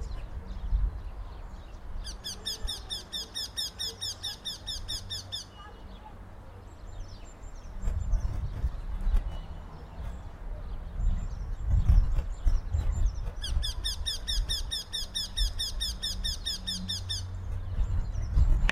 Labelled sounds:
Eurasian Wryneck (Jynx torquilla)
- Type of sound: song